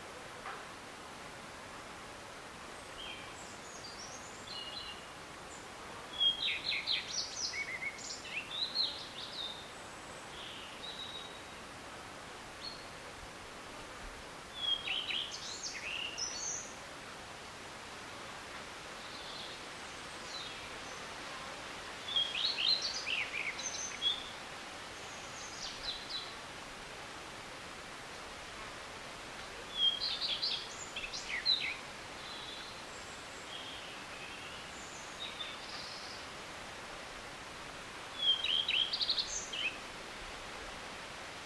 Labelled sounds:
Common Redstart (Phoenicurus phoenicurus)
- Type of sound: song